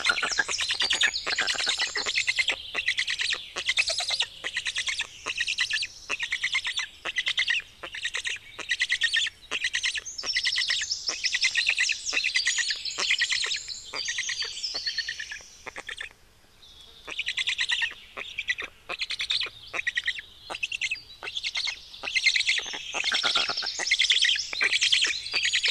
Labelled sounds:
Black Stork (Ciconia nigra)